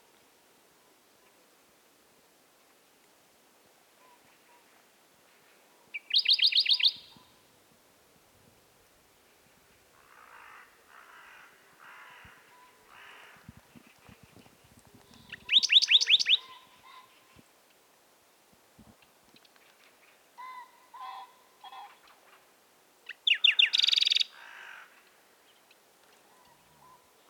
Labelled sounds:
Radde's Warbler (Phylloscopus schwarzi)
- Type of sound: song